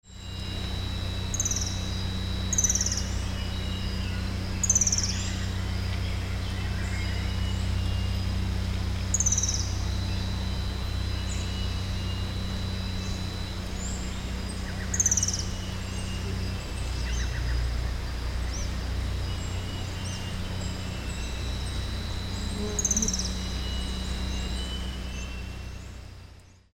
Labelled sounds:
Mountain Peltops (Peltops montanus)
- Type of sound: call
- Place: Carrington Headwaters, Western Province, Papua New Guinea
- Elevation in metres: 950
- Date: 2008-02-21 6:30